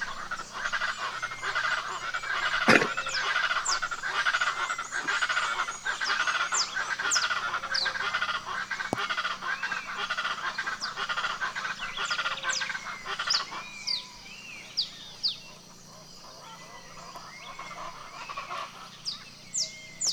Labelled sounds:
Speckled Chachalaca (Ortalis guttata)
- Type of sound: song